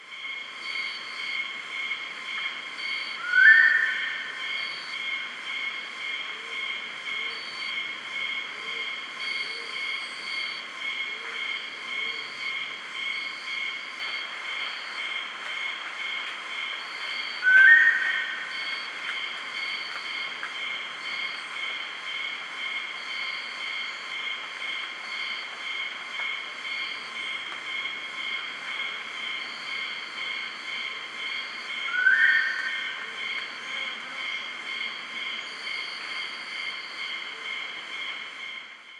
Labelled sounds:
Sulawesi Hawk-Eagle (Nisaetus lanceolatus)
- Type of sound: call
- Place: Sulawesi: Tangkoko lowlands, Indonesia
- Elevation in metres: 30
- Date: 2018-05-02 09:30